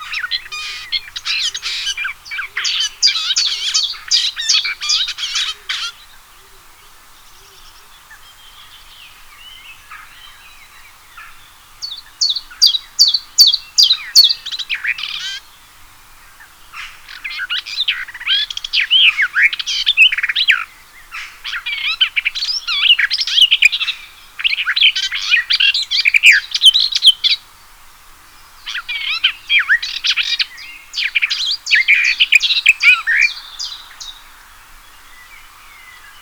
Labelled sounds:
Garden Warbler (Sylvia borin)
- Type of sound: song